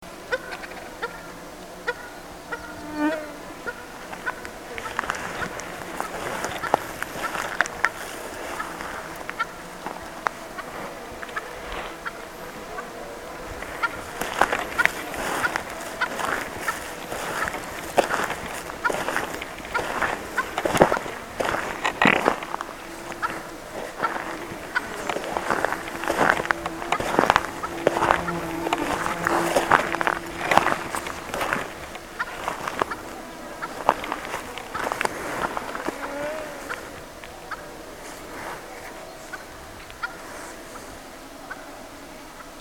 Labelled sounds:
Willow Ptarmigan (Lagopus lagopus)
- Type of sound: call
- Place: Khonuu, Momskiy Natsional'nyy Ulus, Respublika Sakha (Yakutiya), Russian Federation
- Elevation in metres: 200
- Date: 2021-06-04 23:30